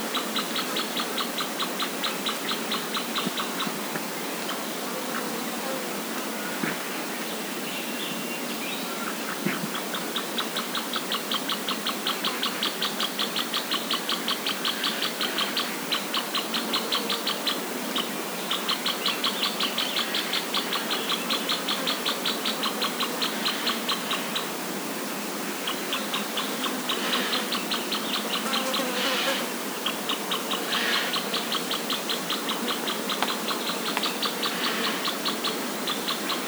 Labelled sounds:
Reeves's Pheasant (Syrmaticus reevesii)
- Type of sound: alarm call